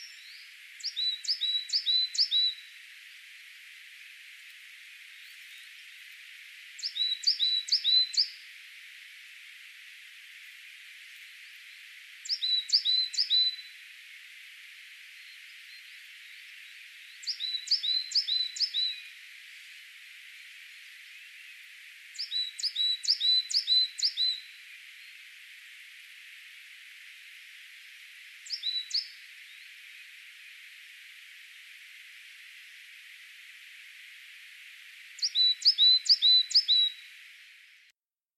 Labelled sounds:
Coal Tit (Periparus ater)
- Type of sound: song
- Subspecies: sardus
- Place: Venaco, Haute-Corse, Corse, France
- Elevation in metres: 1700
- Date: 2015-05-07 15:30